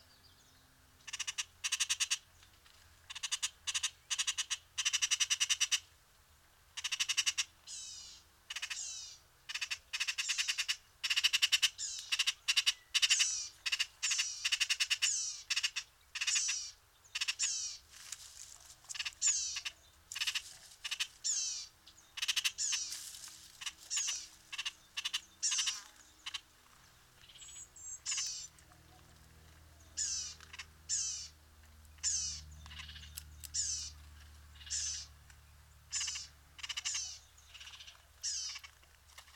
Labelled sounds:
Streak-backed Oriole (Icterus pustulatus)
- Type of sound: call